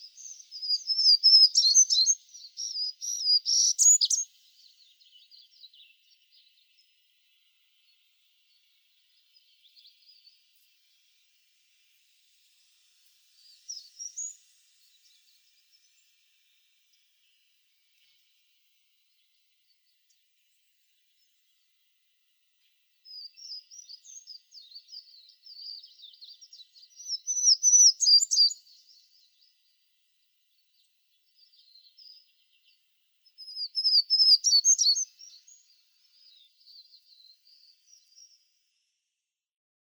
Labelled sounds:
Townsend's Warbler (Setophaga townsendi)